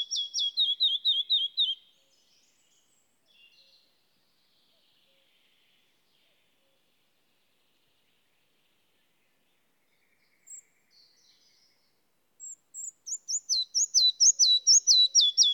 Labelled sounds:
Red-breasted Flycatcher (Ficedula parva)
- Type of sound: song